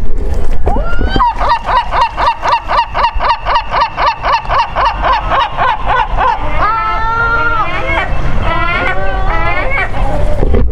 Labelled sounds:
Yellow-legged Gull (Larus michahellis)
- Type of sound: call, song
- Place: L'Ametlla de Mar, Tarragona, Catalunya, Spain
- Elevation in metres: 0
- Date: 2023-10-11 18:00